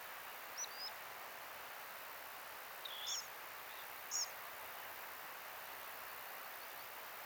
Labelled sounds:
European Pied Flycatcher (Ficedula hypoleuca)
- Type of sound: flight call, nocturnal flight call
- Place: Ouessant, Finistère, Bretagne, France
- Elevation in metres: 30
- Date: 2020-08-16 01:00